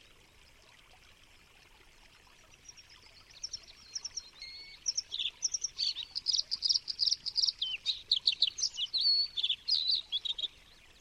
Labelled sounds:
Bluethroat (Luscinia svecica)
- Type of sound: song